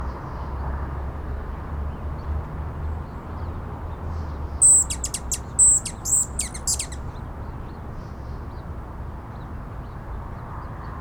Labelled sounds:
Allen's Hummingbird (Selasphorus sasin)
- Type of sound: alarm call
- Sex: male
- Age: adult
- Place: San Diego, San Diego County, California, United States
- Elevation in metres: 100
- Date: 2023-10-22 07:30